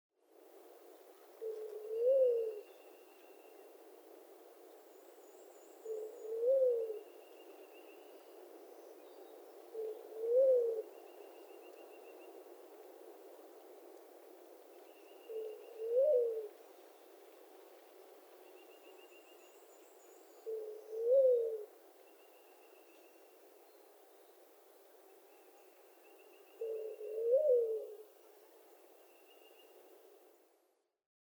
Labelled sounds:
Mourning Dove (Zenaida macroura)
- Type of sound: song
- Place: Lost Maples State Natural Area, Texas, United States
- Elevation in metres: 700
- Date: 2012-04-09 11:14